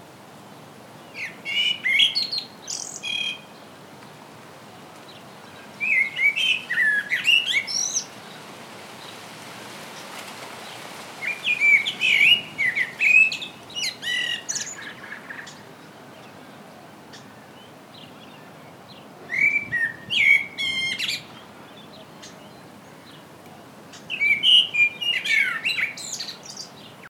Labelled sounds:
Common Blackbird (Turdus merula)
- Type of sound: song